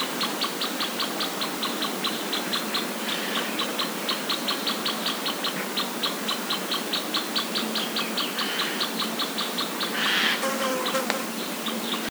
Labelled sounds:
Reeves's Pheasant (Syrmaticus reevesii)
- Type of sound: alarm call